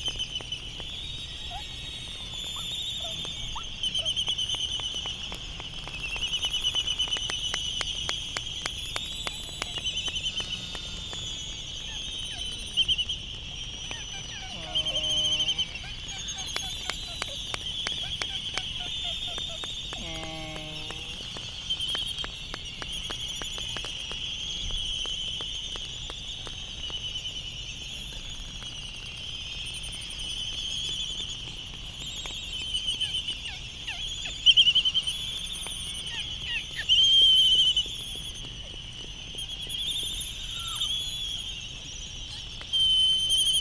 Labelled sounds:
Laysan Albatross (Phoebastria immutabilis)